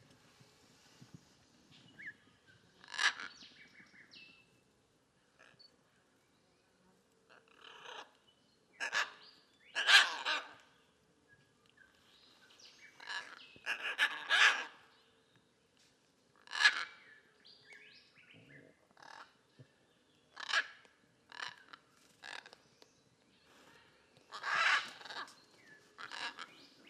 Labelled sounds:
Military Macaw (Ara militaris)
- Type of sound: call